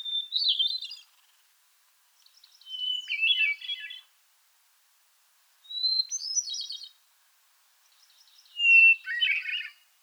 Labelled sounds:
Hermit Thrush (Catharus guttatus)
- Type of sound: song